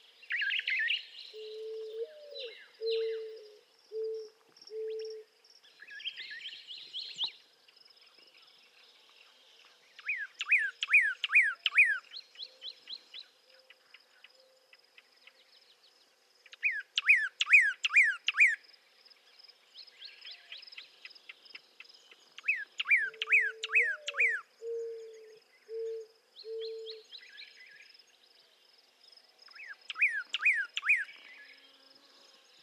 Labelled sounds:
Pyrrhuloxia (Cardinalis sinuatus)
- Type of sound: song